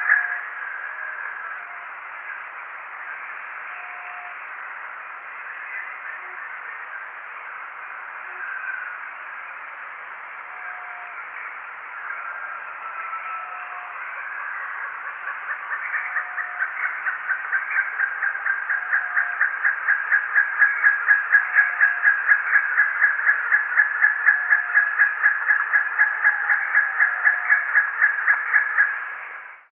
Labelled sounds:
Grey-headed Kite (Leptodon cayanensis)
- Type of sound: song